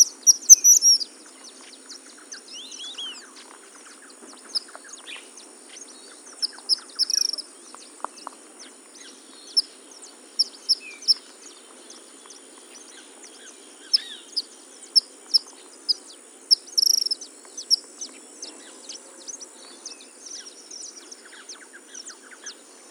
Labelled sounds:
White-throated Kingbird (Tyrannus albogularis)